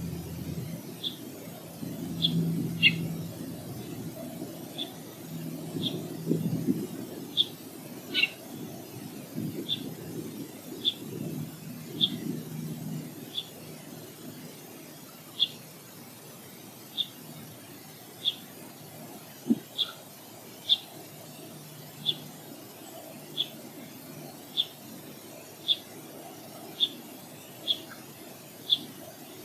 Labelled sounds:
Eurasian Tree Sparrow (Passer montanus)